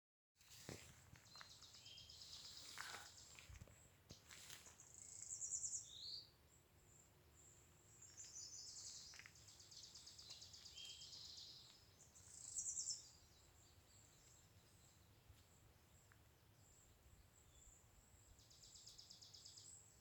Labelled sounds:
Blue-winged Warbler (Vermivora cyanoptera)
- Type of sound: song
- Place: Backus Woods, Port Rowan, Regional Municipality of Haldimand-Norfolk, Ontario, Canada
- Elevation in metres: 200
- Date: 2018-06-02 13:35